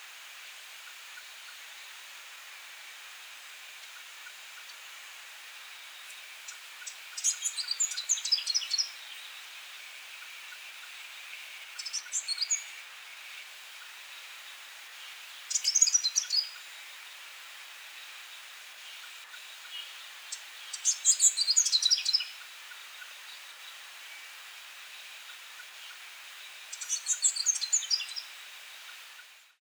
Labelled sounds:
Olive-bellied Sunbird (Cinnyris chloropygius)
- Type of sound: call, song
- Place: northern section along road, Kibale Forest, W Uganda, Uganda
- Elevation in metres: 1400
- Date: 2015-03-06 13:08